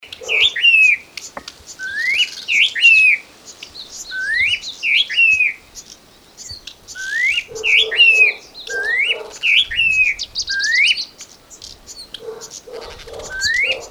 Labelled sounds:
Plain Laughingthrush (Pterorhinus davidi)
- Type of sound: song
- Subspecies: davidi
- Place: Xining, Qinghai, China
- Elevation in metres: 2600
- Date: 2013-06-14 10:00